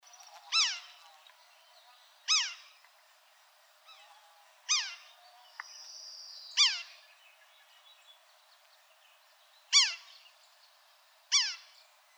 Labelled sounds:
Red-naped Sapsucker (Sphyrapicus nuchalis)
- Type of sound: call
- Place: Trout Creek, Wells Gray Provincial Park, British Columbia, Canada
- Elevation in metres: 750
- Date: 2014-06-28 06:42
- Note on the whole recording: 3rd recording of this individual; calling from the top of a tall dead tree, no obvious reason, although perhaps the accipiter (Cooper's Hawk?) calling earlier was the reason, or something related to frequent counter-drumming earlier